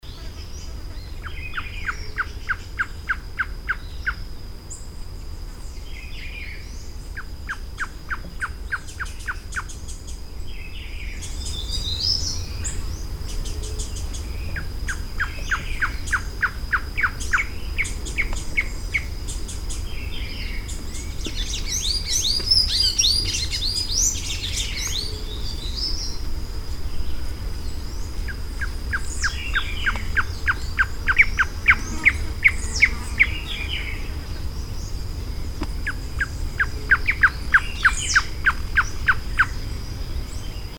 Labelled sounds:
Southern White-fringed Antwren (Formicivora grisea)
- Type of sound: song
- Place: Estação Ecológica de Murici, Alagoas, Brazil
- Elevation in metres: 110
- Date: 2001-11-12 06:48
- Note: strip of forest on one side of road, pasture on other - pair, 7-8m away in small tree sticking up out of undergrowth